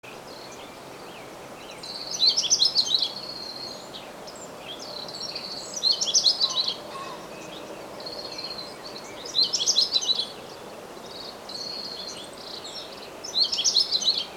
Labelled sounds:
Long-tailed Rosefinch (Carpodacus sibiricus)
- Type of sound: song
- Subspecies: ussuriensis
- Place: Mikhaylovskiy rayon, Primorskiy kray, Russian Federation
- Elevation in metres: 260
- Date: 2015-04-28 10:00